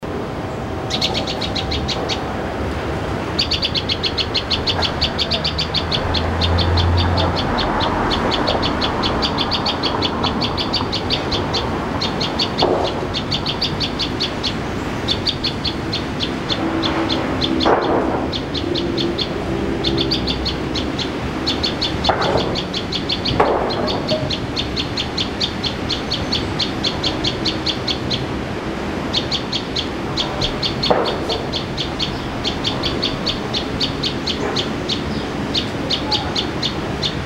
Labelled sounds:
Common Tailorbird (Orthotomus sutorius)
- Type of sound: call
- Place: Binjai Park, Singapore
- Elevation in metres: 20
- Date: 2016-10-01 17:00
- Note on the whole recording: The common tailorbird was flitting around a hedge of Baphia bushes